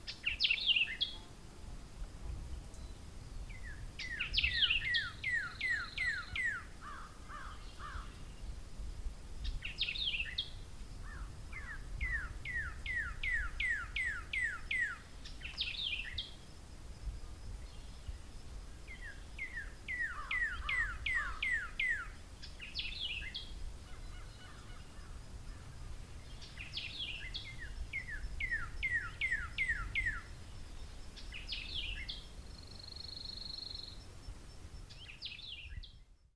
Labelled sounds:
White-eyed Vireo (Vireo griseus)
- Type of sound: song